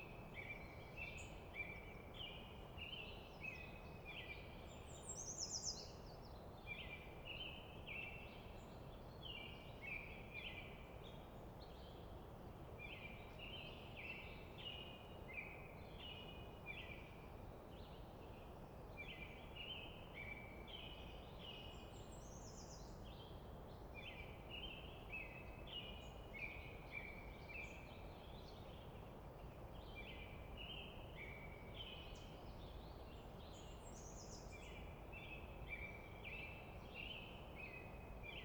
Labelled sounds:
American Yellow Warbler (Setophaga aestiva)
- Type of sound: song